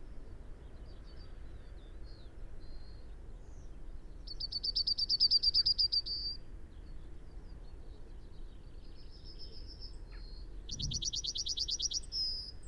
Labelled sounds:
Yellowhammer (Emberiza citrinella)
- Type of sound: song